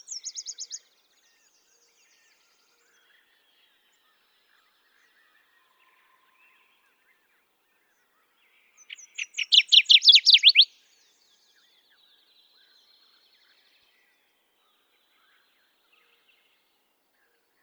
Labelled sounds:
Kirtland's Warbler (Setophaga kirtlandii)
- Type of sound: song